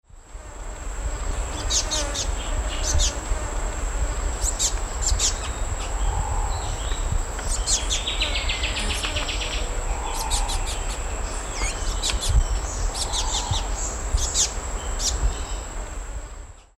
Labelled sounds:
Pacific Antwren (Myrmotherula pacifica)
- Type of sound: song
- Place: Esmeraldas: Playa de Oro, village and vicinity, Río Santiago, Ecuador
- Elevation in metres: 60